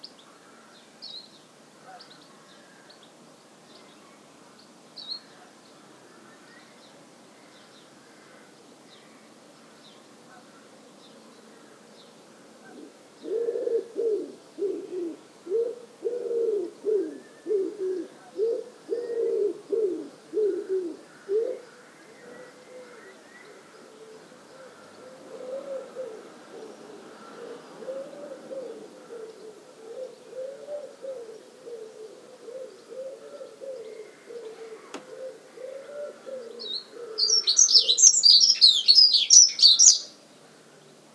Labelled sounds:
Dunnock (Prunella modularis)
- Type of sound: call, song
- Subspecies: occidentalis
- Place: Knott End-on-Sea, Fylde, Lancashire, England, United Kingdom
- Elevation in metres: 0
- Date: 2019-04-29 05:42